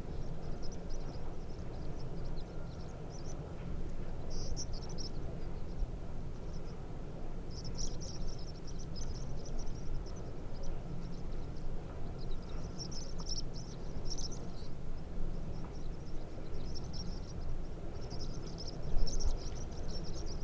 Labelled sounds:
Grey-crowned Rosy Finch (Leucosticte tephrocotis)